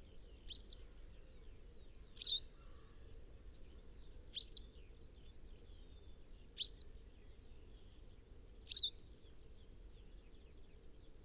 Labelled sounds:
Western Yellow Wagtail (Motacilla flava)